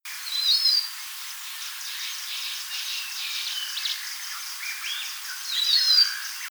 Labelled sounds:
Kipengere Seedeater (Crithagra melanochroa)
- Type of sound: call
- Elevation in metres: 2160
- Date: 1991-09-06
- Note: Volume increased ans high filter used